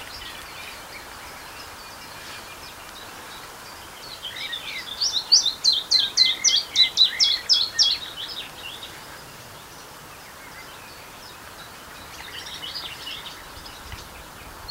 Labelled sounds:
Common Chiffchaff (Phylloscopus collybita)